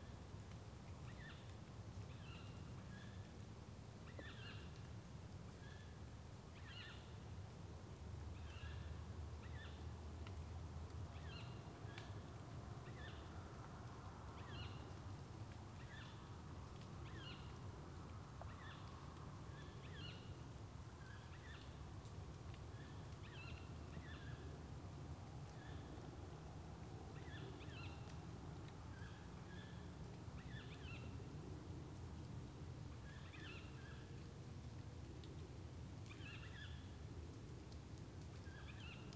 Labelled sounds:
Tawny Owl (Strix aluco)
- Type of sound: begging call